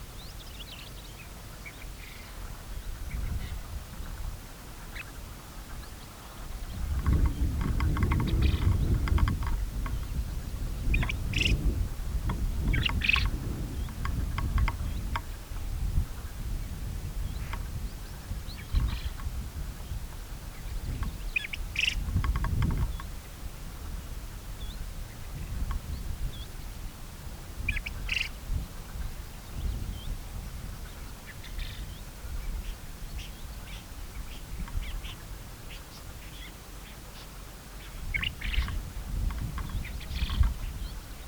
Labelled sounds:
Japanese Quail (Coturnix japonica)
- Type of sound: song